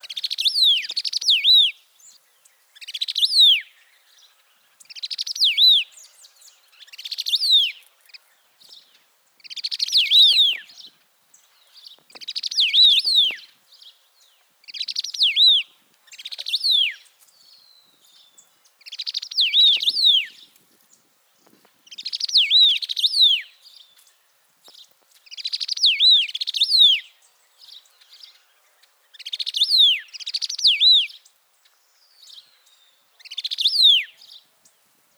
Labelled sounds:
Streaked Laughingthrush (Trochalopteron lineatum)
- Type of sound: duet, song
- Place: Jungle Lore Birding Lodge, Pangot, Uttarakhand, India
- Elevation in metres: 2000
- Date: 2023-02-15 14:00
- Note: Two in garden of Jungle Lore Lodge, Pangot. Natural interaction, no playback used